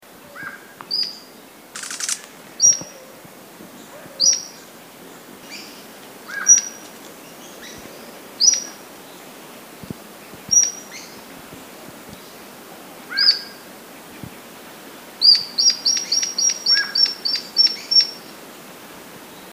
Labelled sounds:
Rough-legged Tyrannulet (Phyllomyias burmeisteri)
- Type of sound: call, song
- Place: Serra da Piedade, Caeté, Minas Gerais, Brazil
- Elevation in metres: 1300
- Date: 2014-05-22 06:29
- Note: Montane Semideciduous Forest